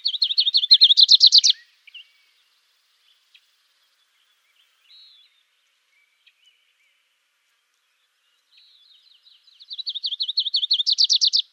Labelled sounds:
Grace's Warbler (Setophaga graciae)
- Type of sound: song